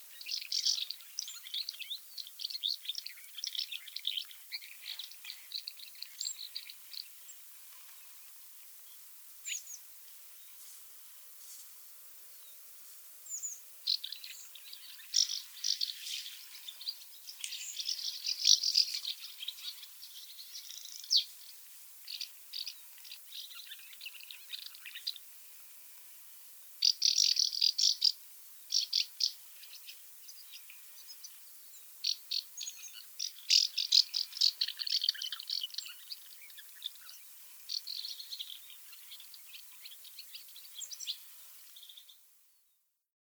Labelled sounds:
Common House Martin (Delichon urbicum)